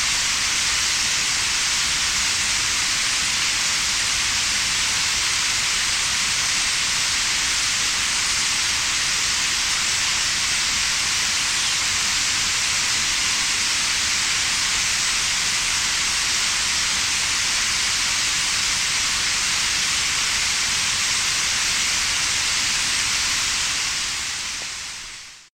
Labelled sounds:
Common Starling (Sturnus vulgaris)